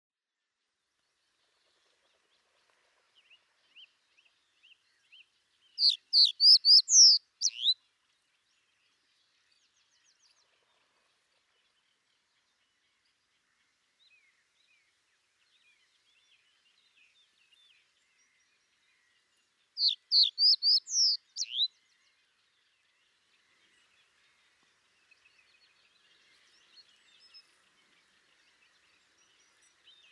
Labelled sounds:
Common Reed Bunting (Emberiza schoeniclus)
- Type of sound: song
- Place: Werkendam, Land van Altena, Noord-Brabant, Netherlands
- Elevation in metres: 0
- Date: 2019-06-16 08:00
- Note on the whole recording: niet gezien